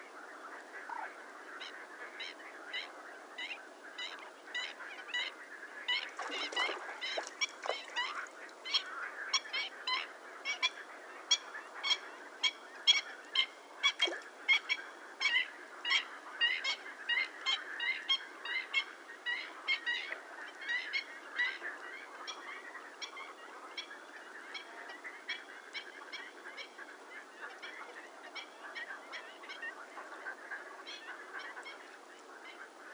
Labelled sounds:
Black-winged Stilt (Himantopus himantopus)
- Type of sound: call, flight call
- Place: Arrondissement de Caen (near Saint-Pierre-du-Jonquet), Calvados, Normandy, France
- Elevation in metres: 0
- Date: 2024-04-07 23:59